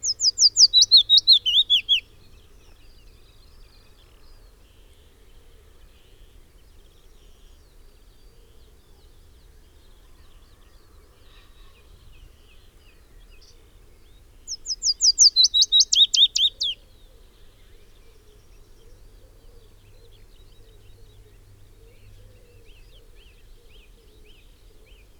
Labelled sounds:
Willow Warbler (Phylloscopus trochilus)